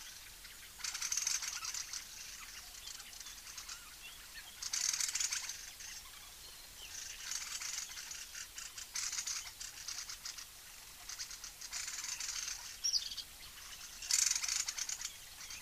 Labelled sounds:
Mistle Thrush (Turdus viscivorus)